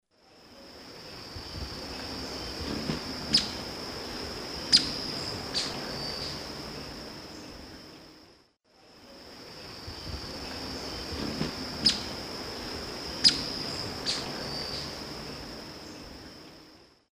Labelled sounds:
Green-crowned Brilliant (Heliodoxa jacula)
- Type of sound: flight call, flight calls, wing noise
- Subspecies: jamersoni
- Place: Pichincha: side road NW of San Miguel de Los Bancos, Ecuador
- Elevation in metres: 900
- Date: 2001-06-16